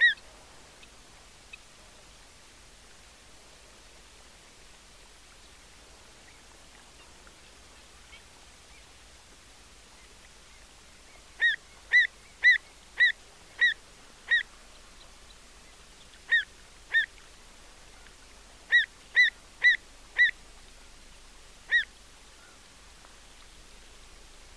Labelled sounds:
Pied Avocet (Recurvirostra avosetta)
- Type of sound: call